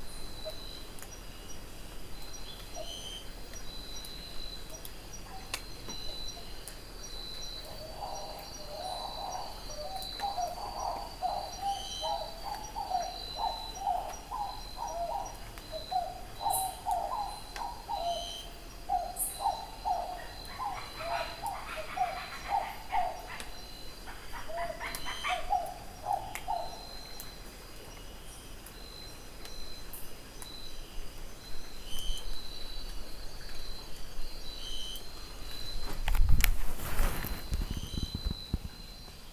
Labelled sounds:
Luzon Hawk-Owl (Ninox philippensis)
- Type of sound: call